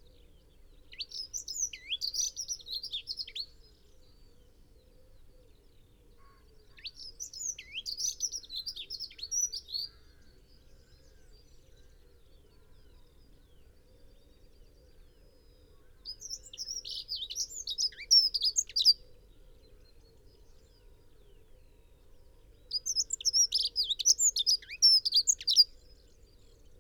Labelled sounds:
Dunnock (Prunella modularis)
- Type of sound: song